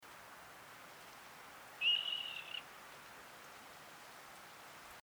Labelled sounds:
Water Rail (Rallus aquaticus)
- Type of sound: call, flight call, nocturnal flight call
- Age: adult
- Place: Mortel, Mook en Middelaar, Limburg, Netherlands
- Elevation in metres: 20
- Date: 2023-03-25 01:49